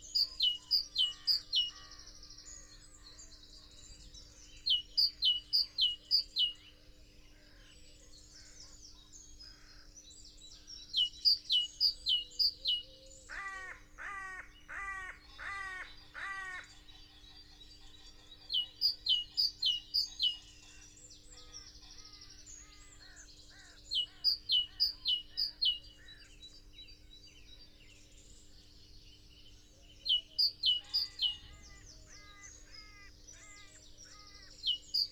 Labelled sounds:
Great Tit (Parus major)